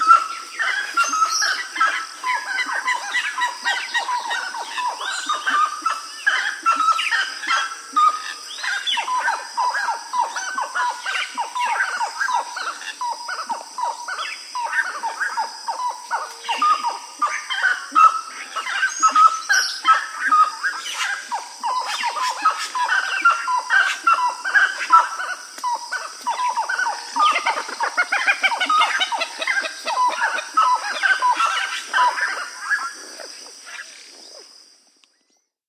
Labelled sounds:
Grey-cowled Wood Rail (Aramides cajaneus)
- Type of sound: song